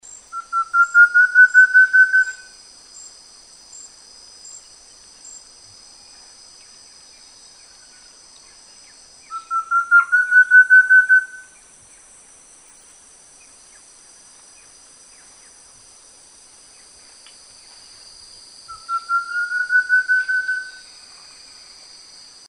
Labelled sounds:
Thicket Antpitta (Hylopezus dives)
- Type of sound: song
- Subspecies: barbacoae
- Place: Bahia Solano - El Valle road, Colombia
- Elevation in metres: 60
- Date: 2014-03-05